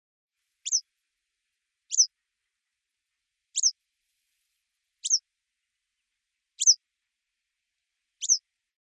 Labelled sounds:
Western Yellow Wagtail (Motacilla flava)
- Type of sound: call
- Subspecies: flava
- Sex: male
- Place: Powiat łowicki, województwo łódzkie, Poland
- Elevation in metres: 80
- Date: 2020-05-11 12:00